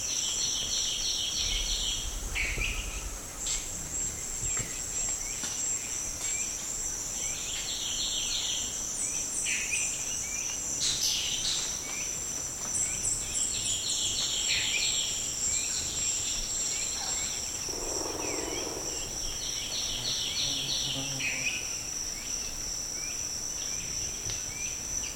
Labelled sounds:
Spot-backed Antbird (Hylophylax naevius)